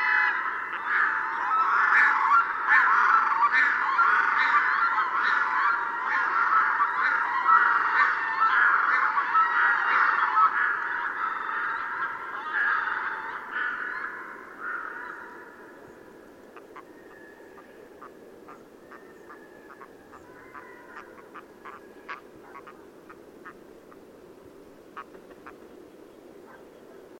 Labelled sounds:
Red-throated Loon (Gavia stellata)